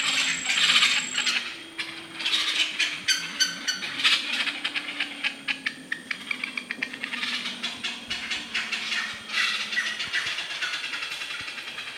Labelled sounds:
Dark-winged Trumpeter (Psophia viridis)
- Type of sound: alarm call